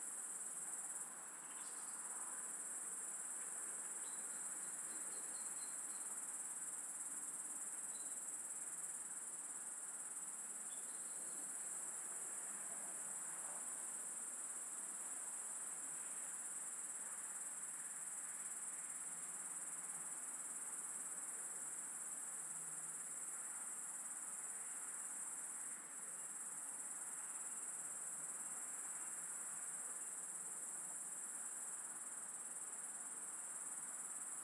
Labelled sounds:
Common Blackbird (Turdus merula)
- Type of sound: call
- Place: Bobingen / Schwettinger -in Bayern, Germany
- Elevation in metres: 516
- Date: 2019-09-29